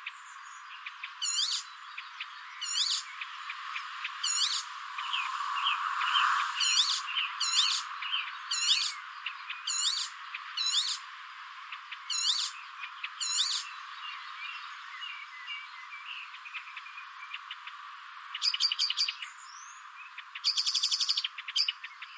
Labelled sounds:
Icterine Warbler (Hippolais icterina)
- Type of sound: song